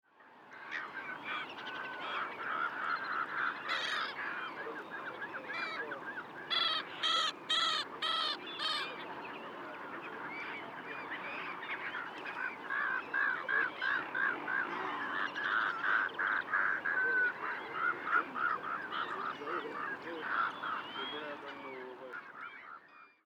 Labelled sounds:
Slender-billed Gull (Chroicocephalus genei)
- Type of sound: call
- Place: Bandar Abbas beach, Hormozgan Province, Iran
- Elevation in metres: 10
- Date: 2017-04-09 17:06